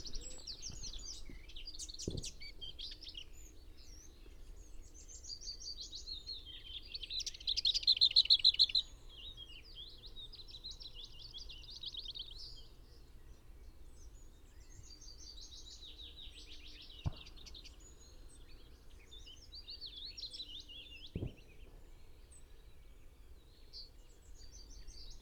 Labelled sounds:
Lesser Whitethroat (Curruca curruca)
- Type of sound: song
- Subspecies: curruca
- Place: Ryedale District, (near West Lutton), North Yorkshire, England, United Kingdom
- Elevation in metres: 100
- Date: 2019-05-01 07:55